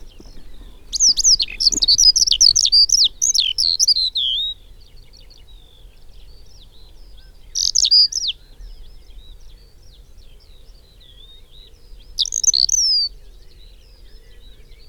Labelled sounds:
Eurasian Skylark (Alauda arvensis)
- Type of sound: song
- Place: Ryedale District (near Helperthorpe), North Yorkshire, England, United Kingdom
- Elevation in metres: 80
- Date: 2011-06-26 05:18